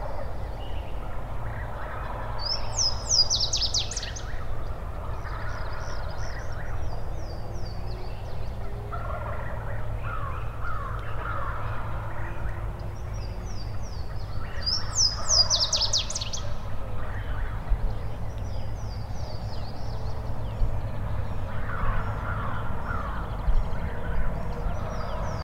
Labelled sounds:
Louisiana Waterthrush (Parkesia motacilla)
- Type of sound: song